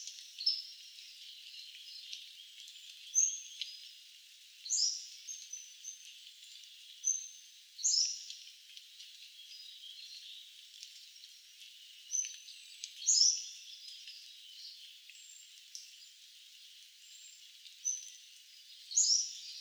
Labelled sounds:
Pacific-slope Flycatcher (Empidonax difficilis)